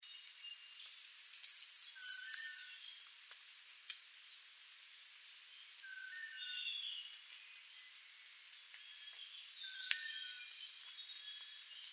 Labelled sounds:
White-eared Ground Sparrow (Melozone leucotis)
- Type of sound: duet, interaction duet
- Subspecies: occipitalis
- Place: Canada Honda, near El Triunfo, Chiapas, Mexico
- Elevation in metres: 1400
- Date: 2015-03-27 07:11